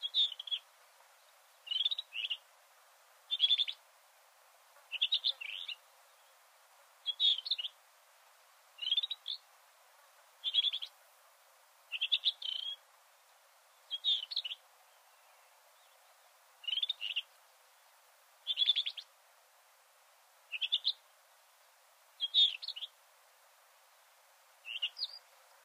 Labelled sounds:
Rufous-tailed Scrub Robin (Cercotrichas galactotes)